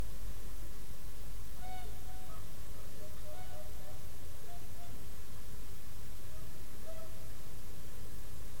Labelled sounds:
Whooper Swan (Cygnus cygnus)
- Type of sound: flight call, nocturnal flight call
- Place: Bempton, East Riding of Yorkshire, England, United Kingdom
- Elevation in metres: 70
- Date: 2022-10-11 01:51